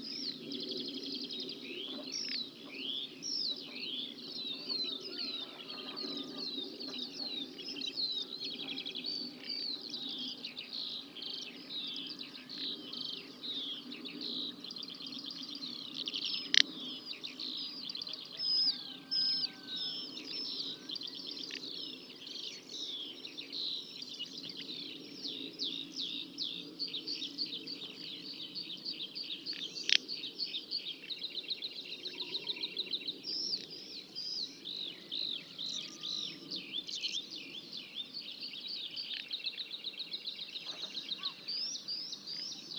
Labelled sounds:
Little Bustard (Tetrax tetrax)
- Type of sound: song